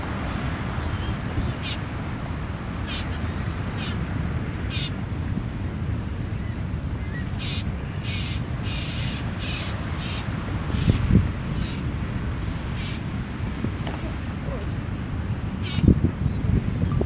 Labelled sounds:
Espanola Mockingbird (Mimus macdonaldi)
- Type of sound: begging call, call
- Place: Espanola, Galápagos Islands, Ecuador
- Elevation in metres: 10
- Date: 2018-11-10 08:30